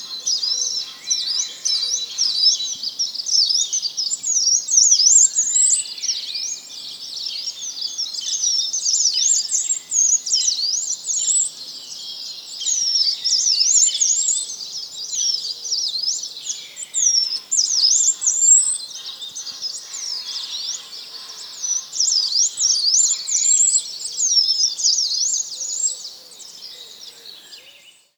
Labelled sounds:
Yellow-browed Warbler (Phylloscopus inornatus)
- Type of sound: song